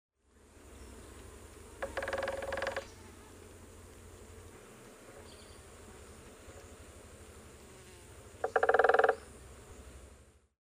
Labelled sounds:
Red-bellied Woodpecker (Melanerpes carolinus)
- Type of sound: drumming
- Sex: male
- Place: Scrub Ridge Trail, Merritt Island NWR, Brevard County, Florida, United States
- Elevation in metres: 0
- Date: 2013-08-06 10:02